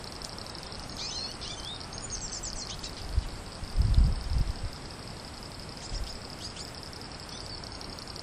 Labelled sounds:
Hooded Siskin (Spinus magellanicus)
- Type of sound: song
- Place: Trilha do Talha-Mar, PARNA Lagoa do Peixe, Tavares, Rio Grande do Sul, Brazil
- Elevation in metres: 0
- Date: 2013-10-25 12:00
- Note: In pine grove adjacent to the Lagoa do Peixe